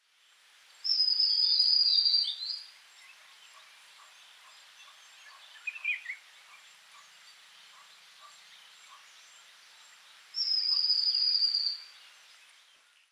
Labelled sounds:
Grey-throated Babbler (Stachyris nigriceps)
- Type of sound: song
- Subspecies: yunnanensis
- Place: Pha Ngern valley and viewpoint, Vang Vieng, Vientiane Province, Laos
- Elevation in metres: 500
- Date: 2023-01-12 08:00